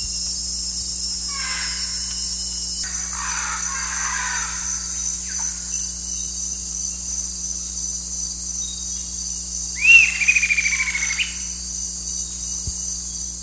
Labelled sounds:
Curve-billed Scythebill (Campylorhamphus procurvoides)